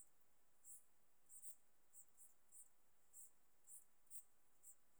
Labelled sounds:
Schmidt's Marbled Bush-cricket (Eupholidoptera schmidti)
- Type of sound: calling song
- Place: Vlorë, Dukat (village), Albania
- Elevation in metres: 370
- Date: 2023-07-28 01:37